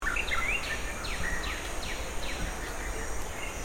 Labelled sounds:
Red-eyed Puffback (Dryoscopus senegalensis)
- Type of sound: song
- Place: Lobeke National Park, Headquarters, Mambele, Cameroon
- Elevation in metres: 550
- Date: 2019-03-15 10:30
- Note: One male heard on forest edge from understory near the camp. Recording distance was 30 meters